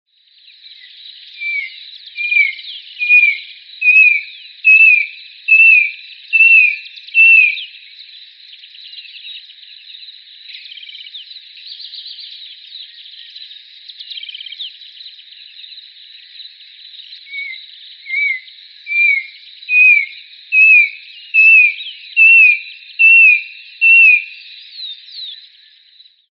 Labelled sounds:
Brushland Tinamou (Nothoprocta cinerascens)
- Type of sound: song
- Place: Puan, Buenos Aires, Argentina
- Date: 1999-12-12